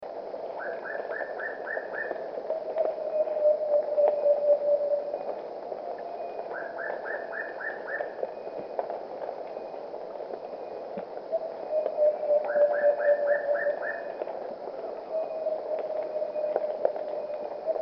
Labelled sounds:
White-eared Brown Dove (Phapitreron leucotis)
- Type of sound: song
- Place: Rajah Sikatuna NP, Bohol, Philippines
- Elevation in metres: 380
- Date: 2001-02-06 06:53